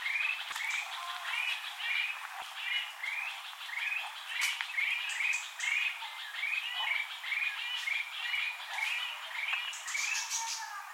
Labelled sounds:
Black-crested Bulbul (Rubigula flaviventris)
- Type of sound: call
- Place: Tambon Hin Tung, Amphoe Mueang Nakhon Nayok, Chang Wat Nakhon Nayok, Thailand
- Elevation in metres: 750
- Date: 2017-01-20 17:30